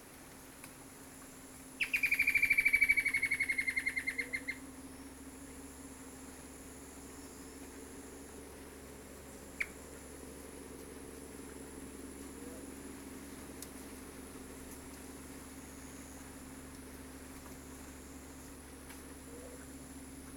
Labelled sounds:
Straight-billed Woodcreeper (Dendroplex picus)
- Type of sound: song